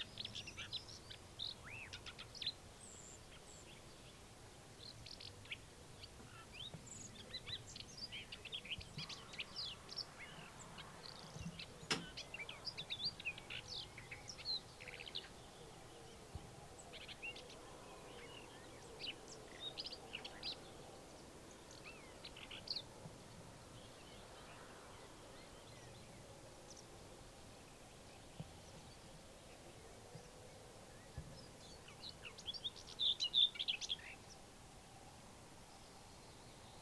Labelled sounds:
Common Whitethroat (Curruca communis)